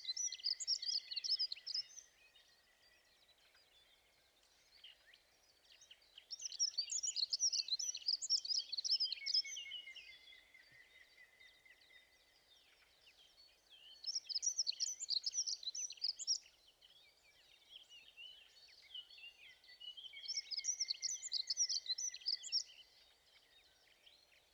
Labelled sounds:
Dunnock (Prunella modularis)
- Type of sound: song